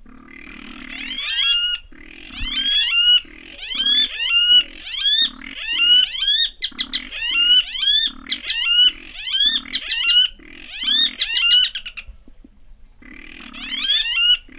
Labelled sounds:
Blackish Rail (Pardirallus nigricans)